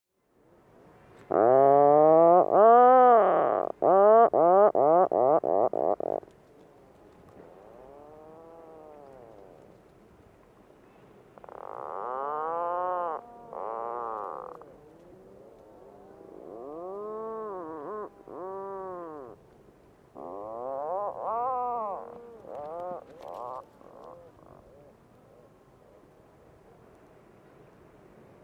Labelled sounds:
Atlantic Puffin (Fratercula arctica)
- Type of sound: call
- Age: adult
- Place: Skokholm Island, Pembrokeshire, Wales, United Kingdom
- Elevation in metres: 30
- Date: 2016-05-16 21:30
- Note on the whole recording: mic placed inside burrow